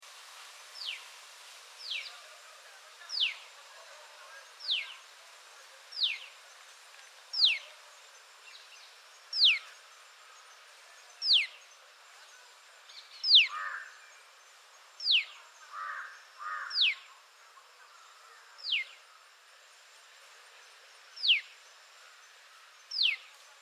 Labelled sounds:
Common Tailorbird (Orthotomus sutorius)
- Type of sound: call, song
- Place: Bommayapalayam, Villupuram, Tamil Nadu, India
- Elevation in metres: 50
- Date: 2016-12-28 18:30
- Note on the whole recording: I was, in the end of the day, close to houses the bird is in the bushes under the hight trees. It a windy moment before night a song or a call?